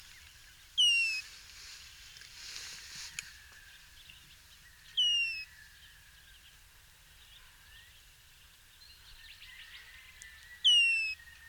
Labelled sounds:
Say's Phoebe (Sayornis saya)
- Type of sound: call
- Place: Toluca de Lerdo, Toluca, Estado de México, Mexico
- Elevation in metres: 2700
- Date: 2020-10-29 08:00